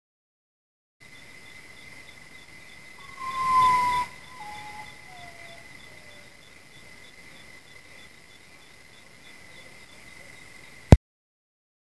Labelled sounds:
Common Potoo (Nyctibius griseus)
- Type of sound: call
- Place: Arcabuco, Boyaca, Colombia
- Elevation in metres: 2500
- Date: 2022-12-01 20:03
- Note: Recorded at 20:03 in a mist forest, mainly alder trees and some native vegetation, in the Andean moutains near the town of Arcabuco, Boyaca, in central Colombia with a hand held celphone. The recording was only modified in the volume making it a little louder